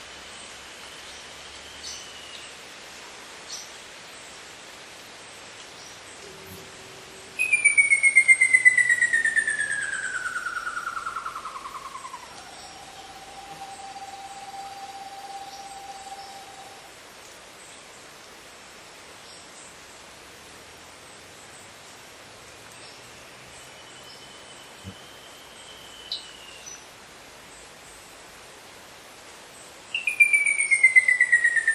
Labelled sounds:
Slaty Bristlefront (Merulaxis ater)